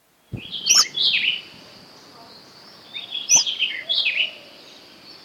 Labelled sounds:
Flame-breasted Sunbird (Cinnyris solaris)
- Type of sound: call
- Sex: male
- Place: Kelimutu, Kabupaten Ende, Nusa Tenggara Timur, Indonesia
- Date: 1998-08-25
- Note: High pitched tsee tsee tsee calls